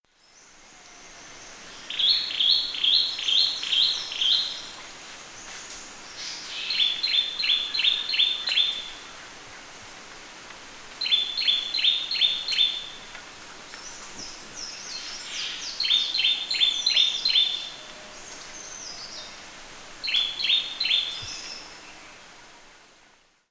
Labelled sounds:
Dark-necked Tailorbird (Orthotomus atrogularis)
- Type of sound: song
- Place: Khlong Yee Substation, Khlong Saeng Wildlife Sanctuary, Suratthani Province, Thailand
- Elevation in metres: 100
- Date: 2016-02-13 07:00
- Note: Two different song types